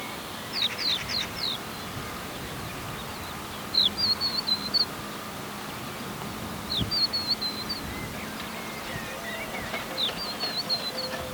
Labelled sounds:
Crested Lark (Galerida cristata)
- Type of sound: flight call
- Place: Cabanas de Tavira (near Cabanas), Tavira, Faro, Portugal
- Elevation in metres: 0
- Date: 2019-05-04 12:20